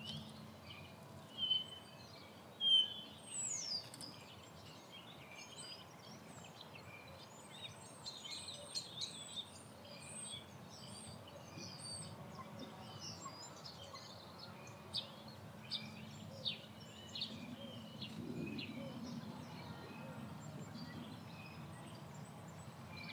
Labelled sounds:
Common Starling (Sturnus vulgaris)